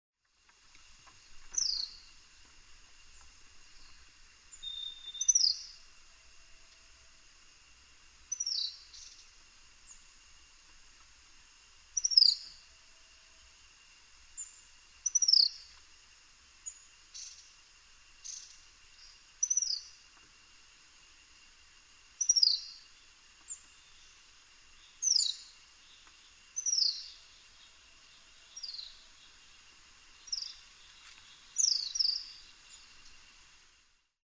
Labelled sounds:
Blue-throated Brown Sunbird (Cyanomitra cyanolaema)
- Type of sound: call
- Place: Kakum National Park, Ghana
- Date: 2022-03-22 17:30